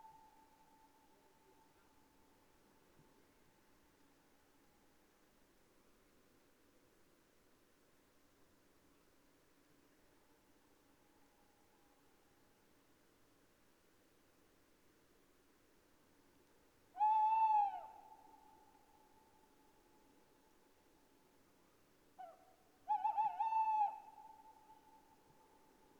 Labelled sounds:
Tawny Owl (Strix aluco)
- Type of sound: song